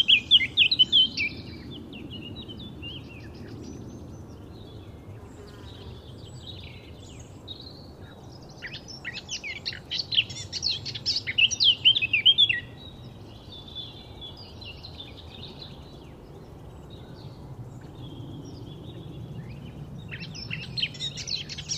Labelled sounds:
Eurasian Blackcap (Sylvia atricapilla)
- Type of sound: song